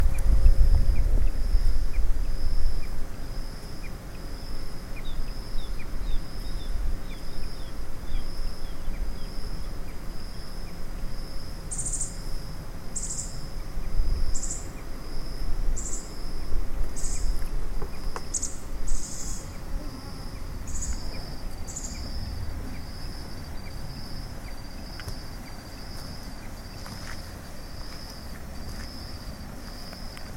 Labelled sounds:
Marsh Antwren (Formicivora acutirostris)
- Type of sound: song
- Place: Salesópolis, São Paulo, Brazil
- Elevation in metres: 850
- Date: 2014-05-22 14:30